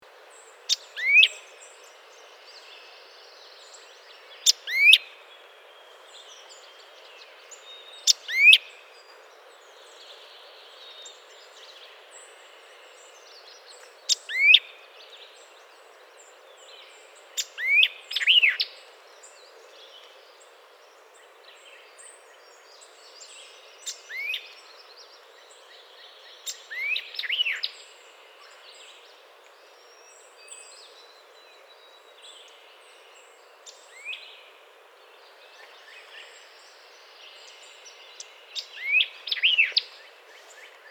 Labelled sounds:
White-eyed Vireo (Vireo griseus)
- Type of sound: song
- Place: Redding Recreaction Area, Ozark NF, Franklin Co., Arkansas, United States
- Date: 2009-04-25 08:30